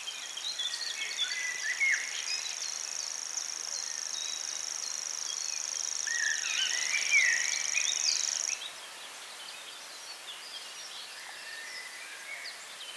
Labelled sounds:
Common Blackbird (Turdus merula)
- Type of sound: song